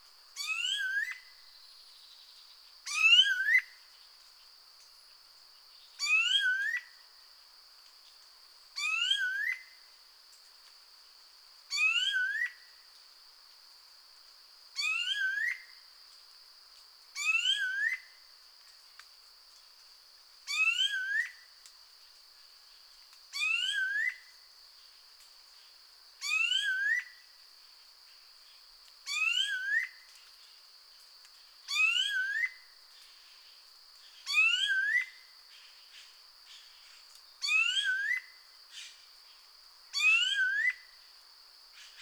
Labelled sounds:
Clay-colored Thrush (Turdus grayi)
- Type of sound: song